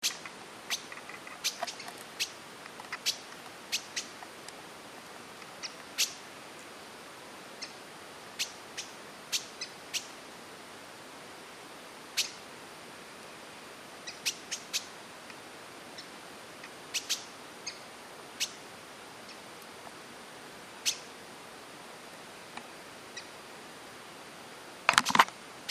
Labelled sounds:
Grey-throated Warbling Finch (Microspingus cabanisi)
- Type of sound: call
- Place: Palma Sola, Santa Catarina, Brazil
- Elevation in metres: 850
- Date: 2013-09-11 15:30